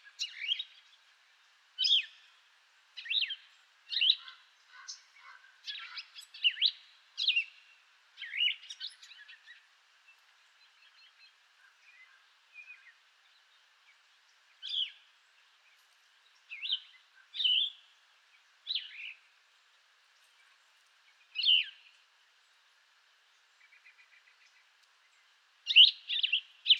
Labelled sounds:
Plumbeous Vireo (Vireo plumbeus)
- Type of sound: song